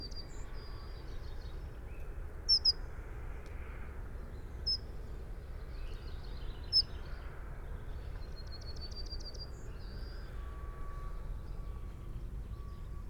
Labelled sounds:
Dunnock (Prunella modularis)
- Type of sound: call
- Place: Ryedale District (near West Lutton), North Yorkshire, England, United Kingdom
- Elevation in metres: 90
- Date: 2016-02-18 07:58